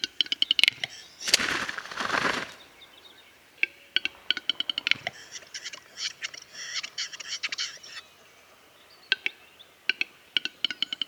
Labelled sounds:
Western Capercaillie (Tetrao urogallus)
- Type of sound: song